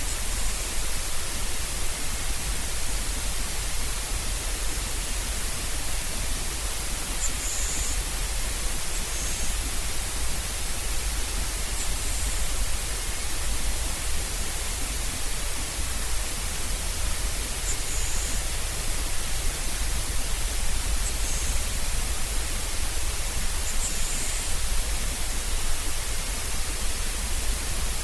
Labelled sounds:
LeConte's Sparrow (Ammospiza leconteii)
- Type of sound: song